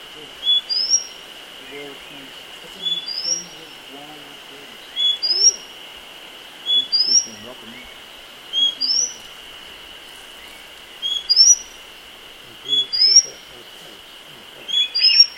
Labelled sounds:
Large-billed Leaf Warbler (Phylloscopus magnirostris)
- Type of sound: call, song
- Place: Foping Nature Reserve, Qinling Mountains, Shaanxi, China
- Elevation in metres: 1600
- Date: 2015-05-27 10:00